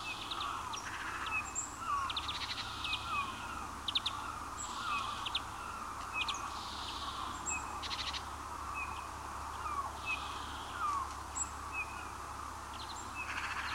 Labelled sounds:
Eurasian Bullfinch (Pyrrhula pyrrhula)
- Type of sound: dawn chorus